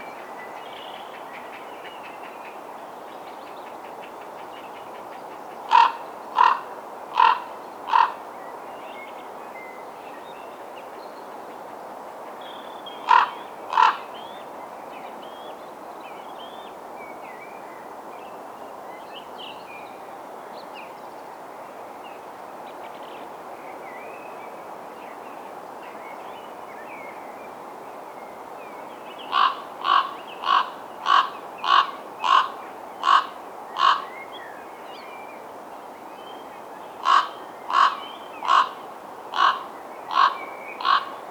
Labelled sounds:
Northern Raven (Corvus corax)
- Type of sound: call